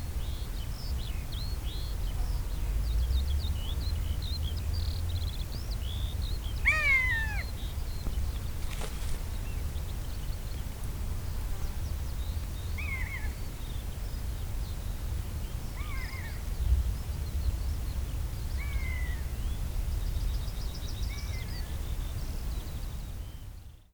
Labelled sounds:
Common Buzzard (Buteo buteo)